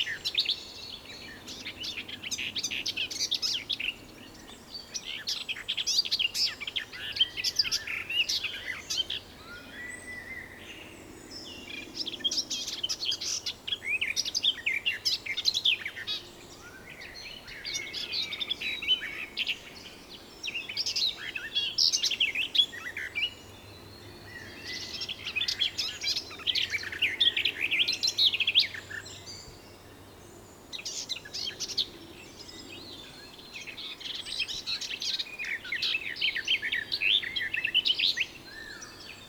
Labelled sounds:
Garden Warbler (Sylvia borin)
- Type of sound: song